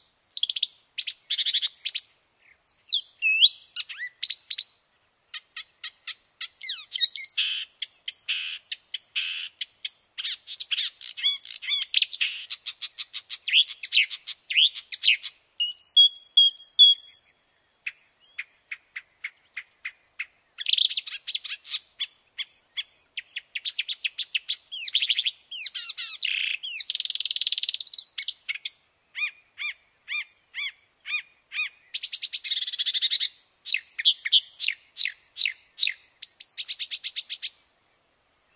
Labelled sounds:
Marsh Warbler (Acrocephalus palustris)